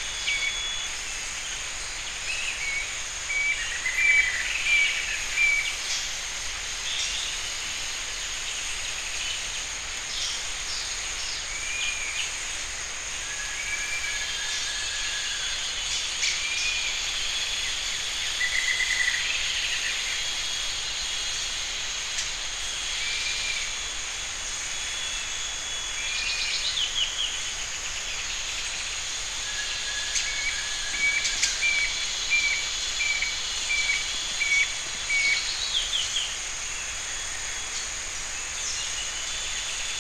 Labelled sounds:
Sclater's Antwren (Myrmotherula sclateri)
- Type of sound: song